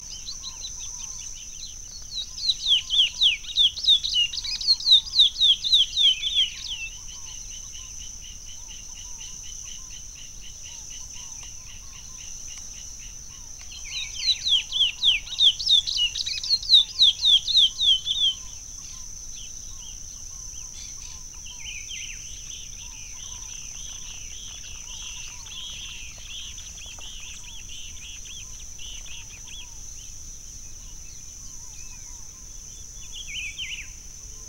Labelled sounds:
Chestnut-bellied Seed Finch (Sporophila angolensis)
- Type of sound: song
- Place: Sao Francisco do Conde, Bahia, Brazil
- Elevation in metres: 0
- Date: 2004-02-07 06:30
- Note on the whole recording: ID certainty 100%. (Archiv. tape 309 side A track 31 seq. A)